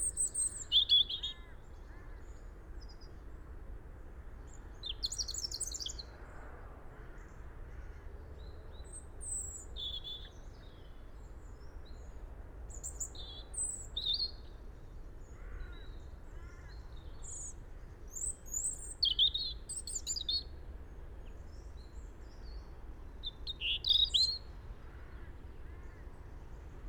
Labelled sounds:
European Robin (Erithacus rubecula)
- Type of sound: song